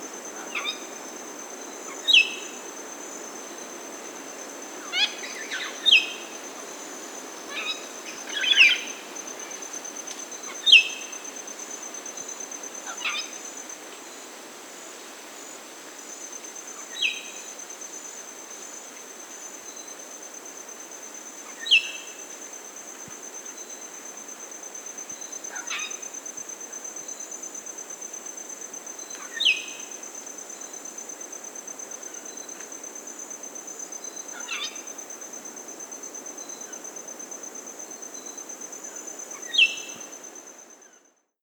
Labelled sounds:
Brown-hooded Parrot (Pyrilia haematotis)
- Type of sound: call